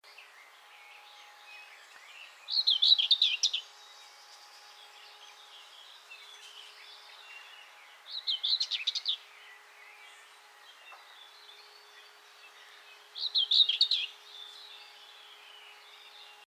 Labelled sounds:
Common Whitethroat (Curruca communis)
- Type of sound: song
- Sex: male
- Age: adult
- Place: Leverkusen-Bürrig, am Mühlgraben, Germany
- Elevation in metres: 40
- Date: 2022-05-06 12:56